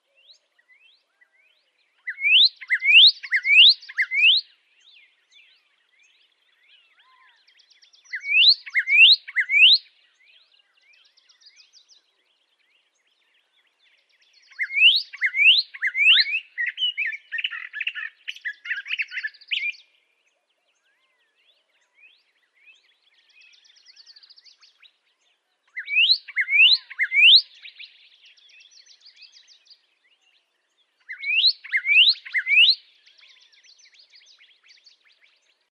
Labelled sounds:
Curve-billed Thrasher (Toxostoma curvirostre)